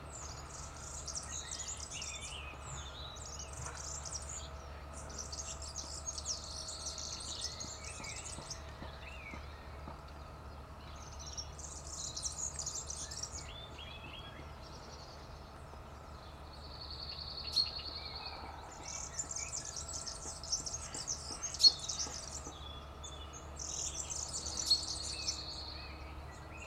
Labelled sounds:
European Serin (Serinus serinus)
- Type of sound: song
- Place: Vallée du Lude (near Carolles), Manche, Normandie, France
- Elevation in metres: 40
- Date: 2021-03-08 12:00